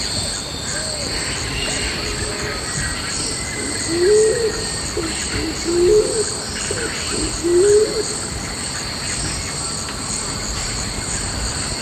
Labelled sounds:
Scaled Pigeon (Patagioenas speciosa)
- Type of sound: song